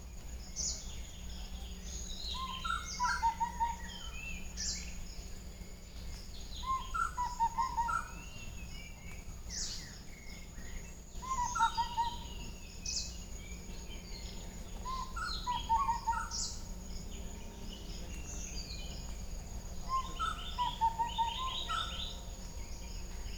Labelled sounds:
Indian Scimitar Babbler (Pomatorhinus horsfieldii)